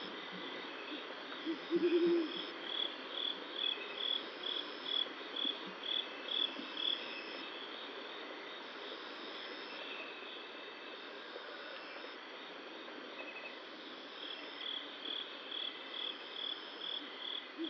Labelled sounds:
Brown Wood Owl (Strix leptogrammica)
- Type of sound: song
- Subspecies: caligata
- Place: Tian Chi, Jian Feng Ling, Hainan, China
- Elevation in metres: 800
- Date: 2017-12-08 19:30
- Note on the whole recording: Evergreen broadleaf secondary forest. Normalised, 8dB NR, 24dB LP 3kHz